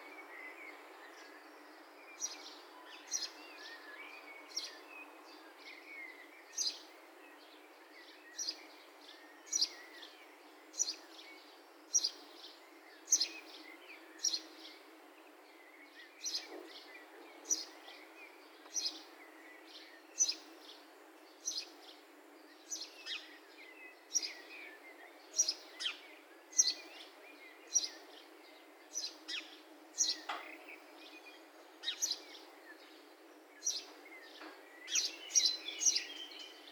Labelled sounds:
House Sparrow (Passer domesticus)